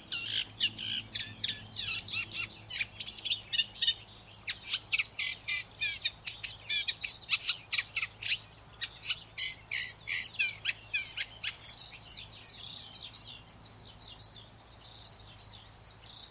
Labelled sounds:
Eurasian Reed Warbler (Acrocephalus scirpaceus)
- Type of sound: song